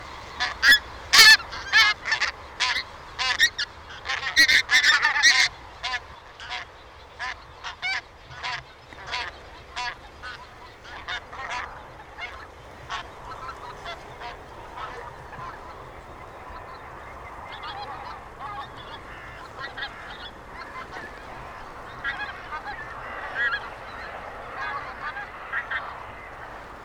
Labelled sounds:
Pink-footed Goose (Anser brachyrhynchus)
- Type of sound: flight call
- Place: De Haan, West-Vlaanderen, Vlaanderen, Belgium
- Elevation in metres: 0
- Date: 2020-12-12 10:30